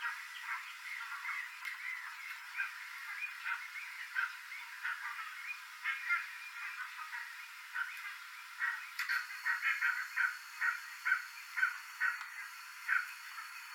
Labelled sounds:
Barnacle Goose (Branta leucopsis)
- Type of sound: call, flight call
- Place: Goeree-Overflakkee (near Ouddorp), Goeree-Overflakkee, Zuid-Holland, Netherlands
- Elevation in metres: 0
- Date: 2019-04-08 10:30